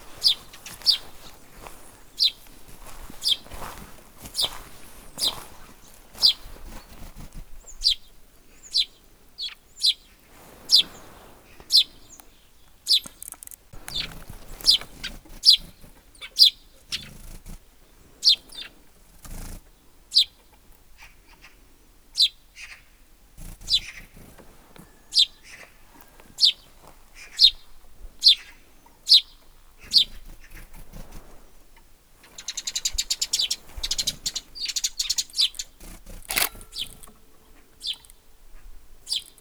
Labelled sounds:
Eurasian Tree Sparrow (Passer montanus)